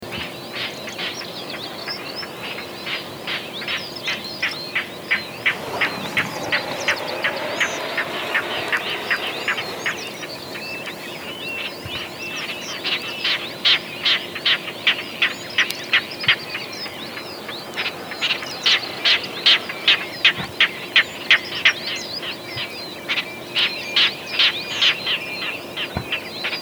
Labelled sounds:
Wood Snipe (Gallinago nemoricola)
- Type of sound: flight call, song
- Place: Wolong-Balangshan Rd, tunnel area, Sichuan, China
- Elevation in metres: 3500
- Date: 2013-05-28 05:21
- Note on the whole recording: Display flight over a large area of open grassy slope, just as it was getting light. Probably the same individual as on XC158568